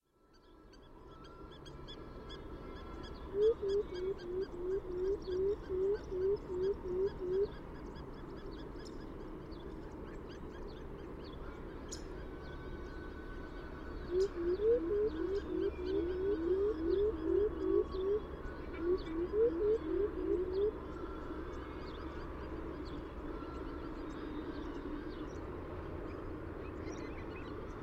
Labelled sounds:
Senegal Coucal (Centropus senegalensis)
- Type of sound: call
- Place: Cairo, Egypt
- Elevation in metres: 10
- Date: 2010-05-10 07:00